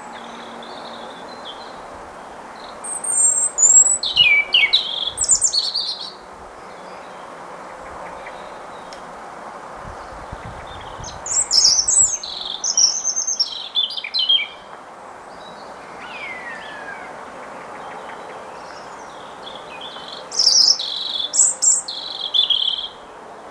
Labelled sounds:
European Robin (Erithacus rubecula)
- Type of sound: song